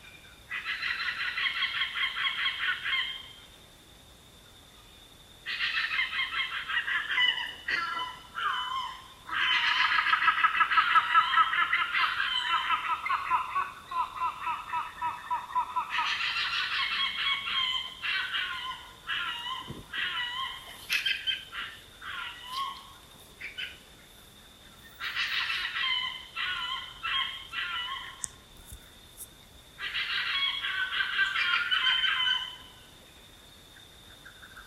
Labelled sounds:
Black-casqued Hornbill (Ceratogymna atrata)